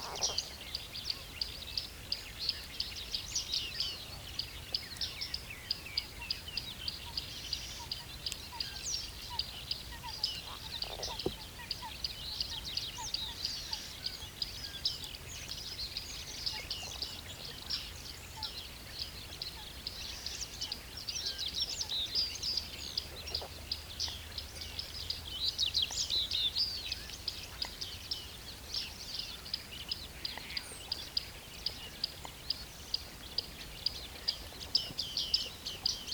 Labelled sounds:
Bearded Reedling (Panurus biarmicus)